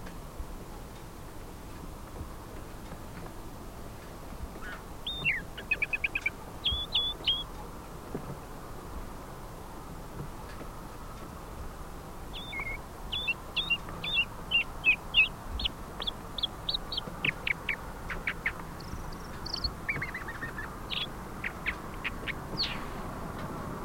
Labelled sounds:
Patagonian Mockingbird (Mimus patagonicus)
- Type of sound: song